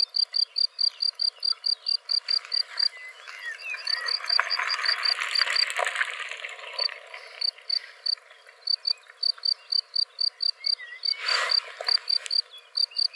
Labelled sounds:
Field Cricket (Gryllus campestris)
- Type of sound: song